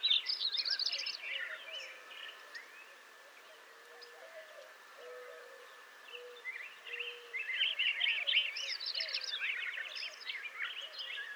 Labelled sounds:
Lincoln's Sparrow (Melospiza lincolnii)